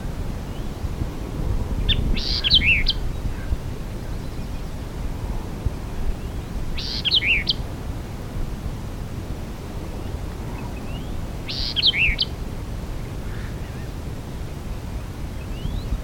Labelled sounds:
White-eyed Vireo (Vireo griseus)
- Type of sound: song